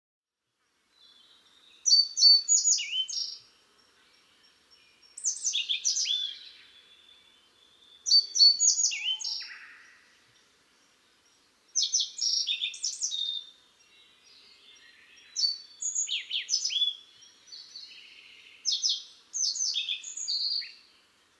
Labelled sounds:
Yellow Bunting (Emberiza sulphurata)
- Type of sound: song
- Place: Karuizawa forest, Nagano Prefecture, Japan
- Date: 2015-05-18 7:00